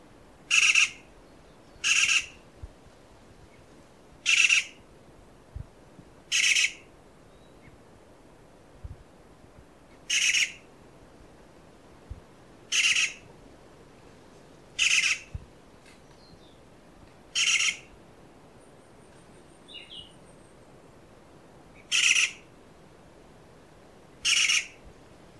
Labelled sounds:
Yucatan Jay (Cyanocorax yucatanicus)
- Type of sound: call
- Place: Tulum, Quintana Roo, Mexico
- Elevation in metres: 0
- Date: 2019-02-07 08:00